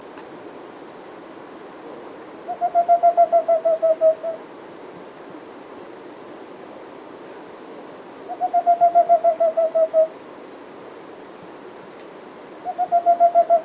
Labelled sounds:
Whiskered Screech Owl (Megascops trichopsis)
- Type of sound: call
- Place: Pinery Canyon upper campground, Coronado National Forest, Cochise County, Arizona, United States
- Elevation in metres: 2100
- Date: 2011-11-09 19:03
- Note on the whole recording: Recorded at a range of less than 10 meters. Habitat: mixed coniferous-oak-juniper forest. Equipment: Olympus LS-10, Telinga 22 inch dish, Sennheiser ME62 microphone. Modifications to the file: cropped